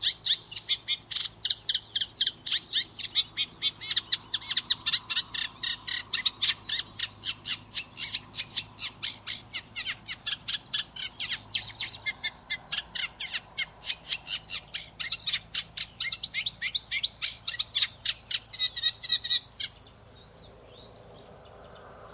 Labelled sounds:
Eurasian Reed Warbler (Acrocephalus scirpaceus)
- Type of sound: song